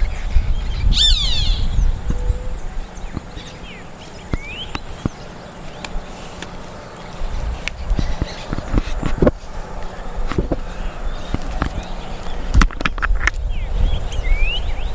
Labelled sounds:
Roadside Hawk (Rupornis magnirostris)
- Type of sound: call